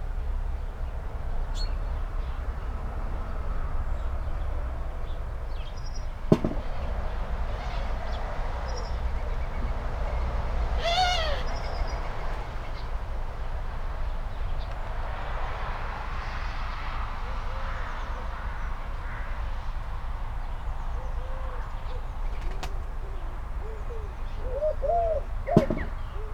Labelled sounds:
Eurasian Collared Dove (Streptopelia decaocto)